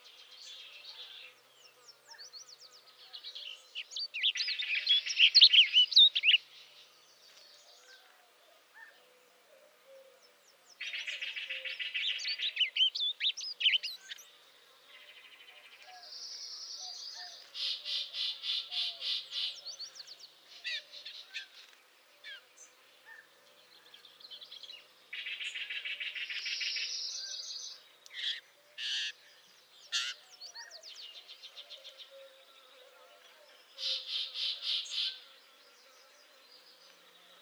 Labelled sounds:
Warbling Vireo (Vireo gilvus)